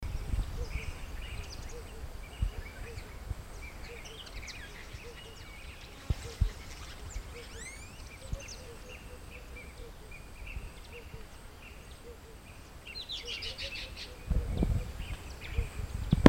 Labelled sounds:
Loango Weaver (Ploceus subpersonatus)
- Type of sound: song
- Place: Aningué, Etimboue, Ogooué-Maritime, Gabon
- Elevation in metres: 10
- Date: 2023-10-03 07:30